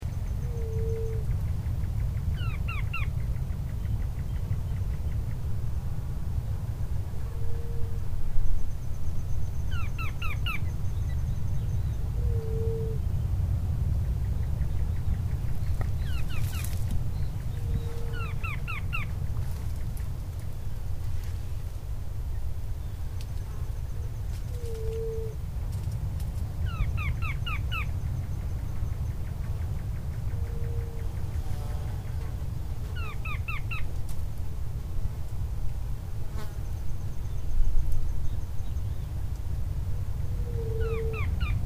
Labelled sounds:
Serra Antwren (Formicivora serrana)
- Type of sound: call, song
- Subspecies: littoralis
- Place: Araruama, Rio de Janeiro, Brazil
- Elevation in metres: 10
- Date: 2013-09-17 08:20